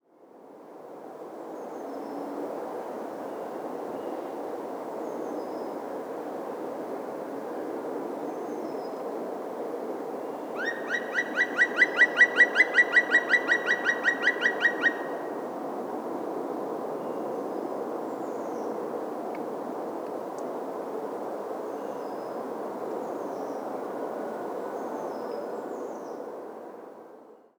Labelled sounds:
Black Woodpecker (Dryocopus martius)
- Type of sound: song
- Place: Pumphusberget, Ågesta, Sweden
- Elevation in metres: 20
- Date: 2024-02-24 09:00